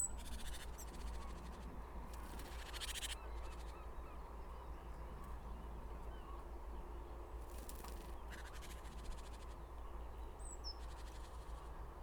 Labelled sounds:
Great Tit (Parus major)
- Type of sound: call
- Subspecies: newtoni
- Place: Ryedale District, (near West Lutton), North Yorkshire, England, United Kingdom
- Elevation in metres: 90
- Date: 2019-03-31 07:10